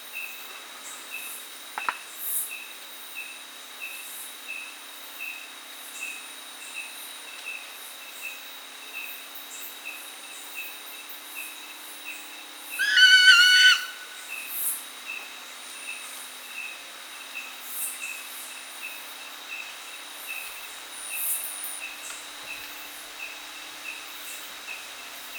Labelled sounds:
Buffy Fish Owl (Ketupa ketupu)